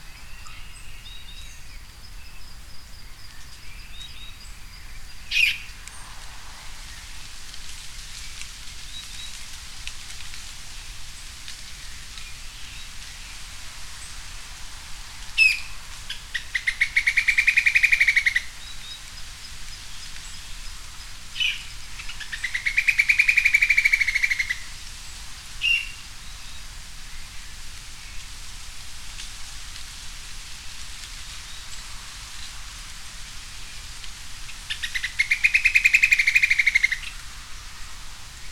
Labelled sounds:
Great Xenops (Megaxenops parnaguae)
- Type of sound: call
- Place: Chapada de Araripe, Ceará, Brazil
- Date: 2004-01-29 09:00
- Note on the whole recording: ID certainty 100%. (Archiv. tape 304 side A track 20 seq. A)